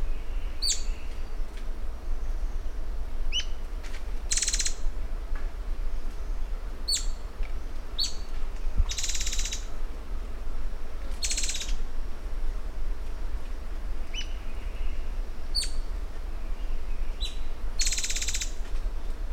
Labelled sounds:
Ferruginous Antbird (Drymophila ferruginea)
- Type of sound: call